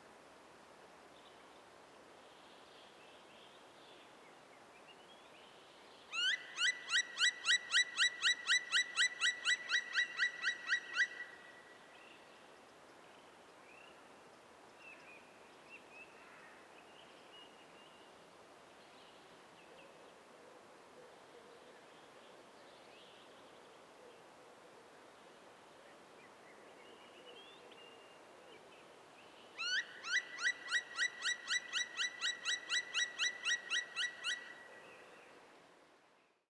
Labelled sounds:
Black Woodpecker (Dryocopus martius)
- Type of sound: song